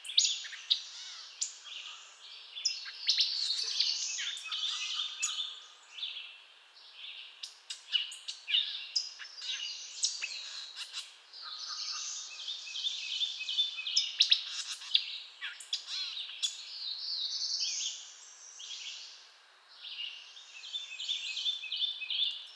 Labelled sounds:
White-eyed Vireo (Vireo griseus)
- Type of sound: song